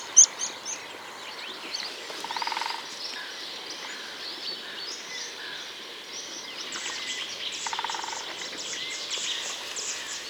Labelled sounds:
Great Spotted Woodpecker (Dendrocopos major)
- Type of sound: drumming
- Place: Rogliano, Haute-Corse, Corse, France
- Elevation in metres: 0
- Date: 2019-04-06 07:00